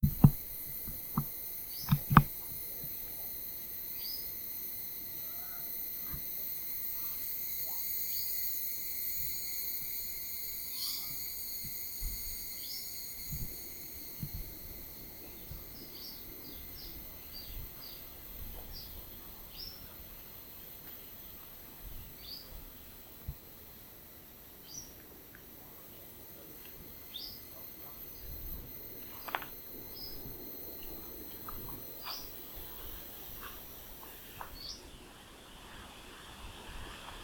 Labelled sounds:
Cardinal Myzomela (Myzomela cardinalis)
- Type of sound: call
- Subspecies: cardinalis
- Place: Cook's Bay coastal forest, Vanuatu
- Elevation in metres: 12
- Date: 2020-12-10 11:24